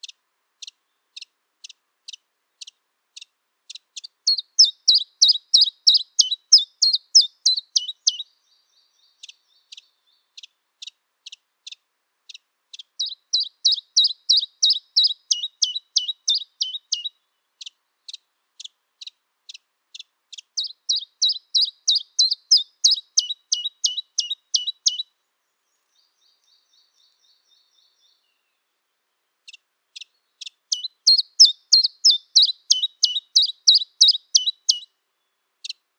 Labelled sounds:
Common Chiffchaff (Phylloscopus collybita)
- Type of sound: song